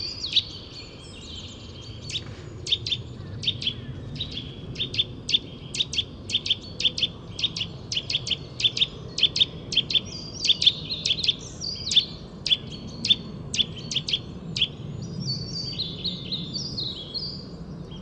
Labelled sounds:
Eurasian Nuthatch (Sitta europaea)
- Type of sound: call, traffic noise, aircraft noise
- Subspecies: europaea
- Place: Forest of Dean District (near Parkend), Gloucestershire, England, United Kingdom
- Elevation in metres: 110
- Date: 2024-04-20 10:11